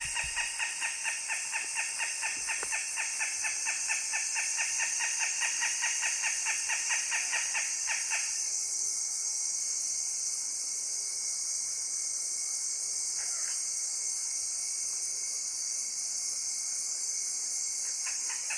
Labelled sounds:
Invisible Rail (Habroptila wallacii)
- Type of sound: alarm call
- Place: Weda, Central Halmahera, North Maluku, Indonesia
- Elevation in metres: 80
- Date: 2014-09-23 16:00